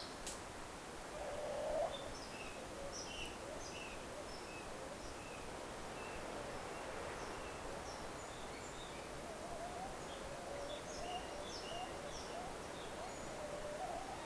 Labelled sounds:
Grey-faced Petrel (Pterodroma gouldi)
- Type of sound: flight call